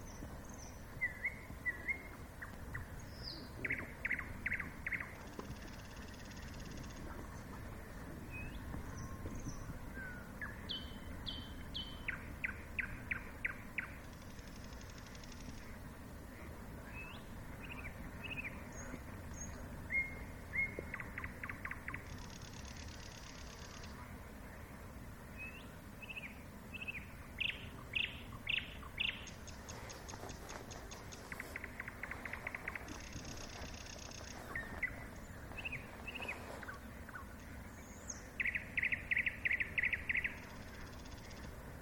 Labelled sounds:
Thrush Nightingale (Luscinia luscinia)
- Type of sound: song